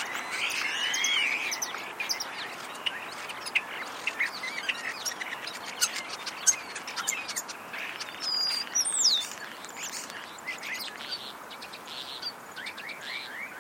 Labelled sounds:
Common Starling (Sturnus vulgaris)
- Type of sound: song